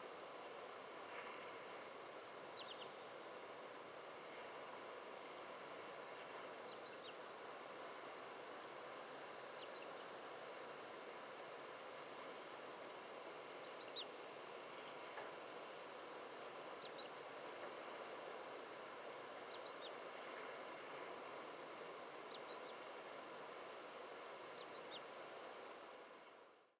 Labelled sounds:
Wood Sandpiper (Tringa glareola)
- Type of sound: nocturnal flight call